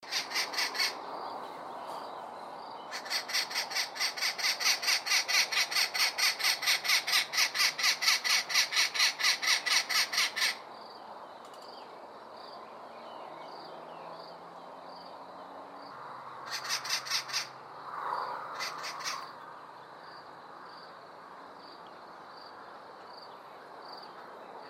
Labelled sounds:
Arrow-marked Babbler (Turdoides jardineii)
- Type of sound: call
- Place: Bronkhorstspruit (near Shere), Pretoria, Gauteng, South Africa
- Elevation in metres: 1400
- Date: 2017-02-18 06:00
- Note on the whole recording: Birds heard calling from tall trees at dawn in a suburban garden